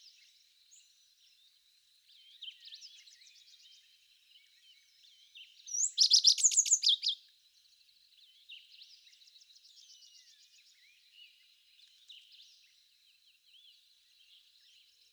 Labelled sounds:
Oaxaca Sparrow (Aimophila notosticta)
- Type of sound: song